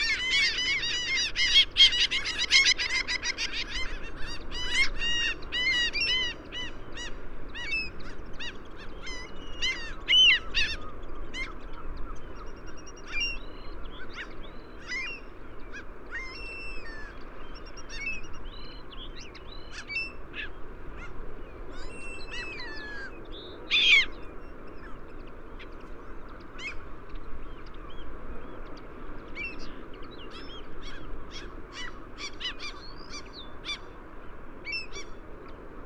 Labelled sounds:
Common Gull (Larus canus)